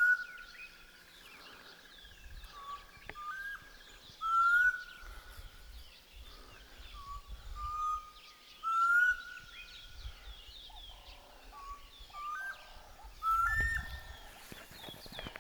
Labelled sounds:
Black Cuckoo (Cuculus clamosus)
- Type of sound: call